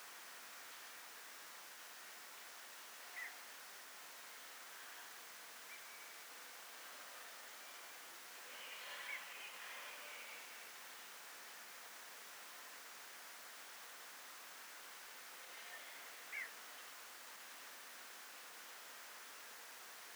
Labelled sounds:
Little Bittern (Ixobrychus minutus)
- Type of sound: nocturnal flight call
- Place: Plaça Vila VNG - Catalunya, Spain
- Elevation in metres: 20
- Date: 2023-04-21 02:30